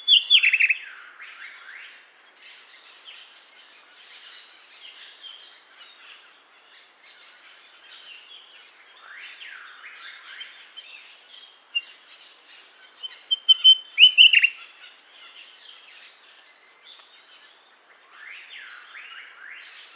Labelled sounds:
Grey-bellied Tesia (Tesia cyaniventer)
- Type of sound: song